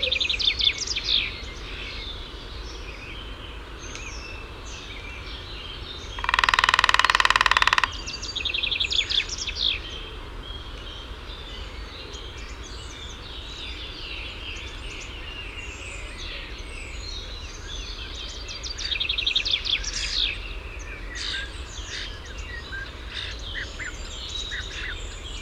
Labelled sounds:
Lesser Spotted Woodpecker (Dryobates minor)
- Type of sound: drumming